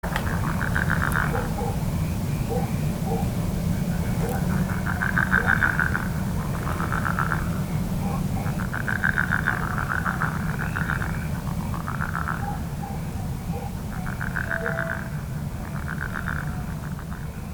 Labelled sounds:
Dark-Spotted Frog (Pelophylax nigromaculatus)
- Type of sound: advertisement call
- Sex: male
- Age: adult
- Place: Sibirtsevo, Chernigovskiy rayon, Primorskiy kray, Russian Federation
- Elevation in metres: 70
- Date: 2015-05-16 09:30